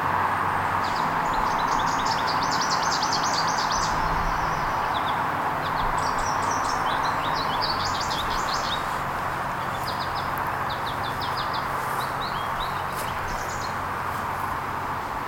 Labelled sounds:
American Goldfinch (Spinus tristis)